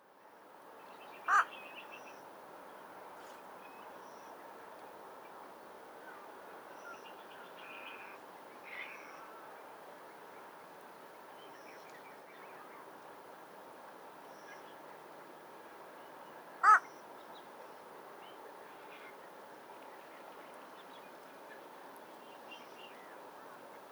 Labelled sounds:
Squacco Heron (Ardeola ralloides)
- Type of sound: call
- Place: Technopôle, Dakar, Senegal
- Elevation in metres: 0
- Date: 2019-12-31 08:15
- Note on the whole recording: Territorial call/song? Bird perched in a mangrove bush on edge of water